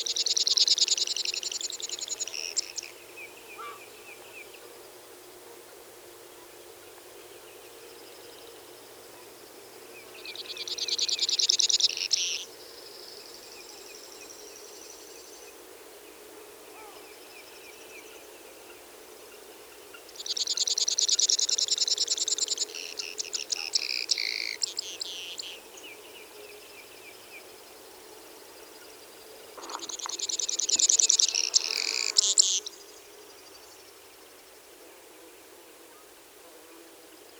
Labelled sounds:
Pechora Pipit (Anthus gustavi)
- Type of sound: song